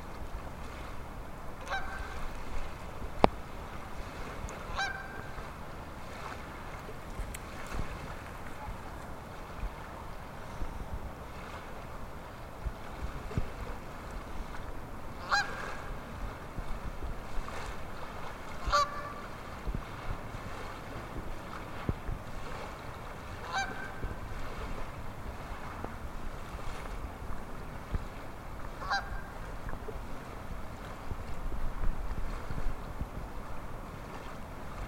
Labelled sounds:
Canada Goose (Branta canadensis)